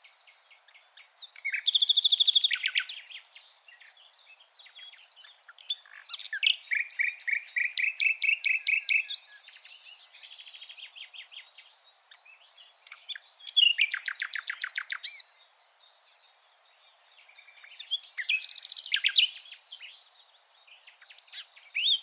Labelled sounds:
Common Nightingale (Luscinia megarhynchos)
- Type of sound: song